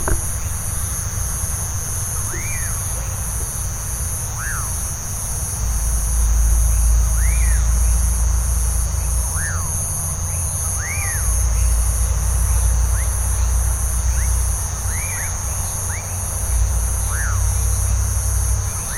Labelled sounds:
Pauraque (Nyctidromus albicollis)
- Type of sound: song
- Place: Villavicencio, Meta, Colombia
- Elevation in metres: 440
- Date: 2016-10-12 19:30
- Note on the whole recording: Several males seen and heard in a plantation of palm oil . Recording distance was 5 meters